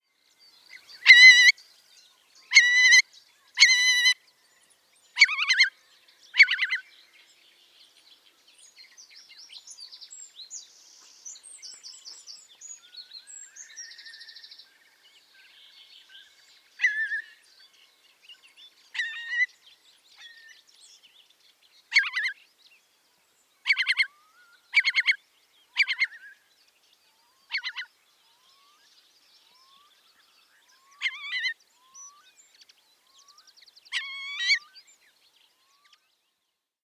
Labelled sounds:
Eurasian Curlew (Numenius arquata)
- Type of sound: alarm call
- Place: Schiermonnikoog, Schiermonnikoog, Friesland, Netherlands
- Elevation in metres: 0
- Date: 2016-05-22 08:30